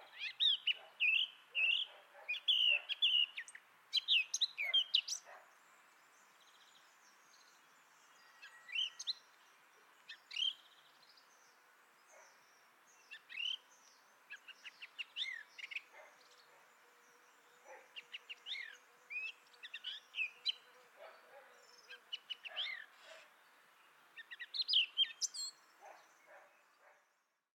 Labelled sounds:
Eurasian Blackcap (Sylvia atricapilla)
- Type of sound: song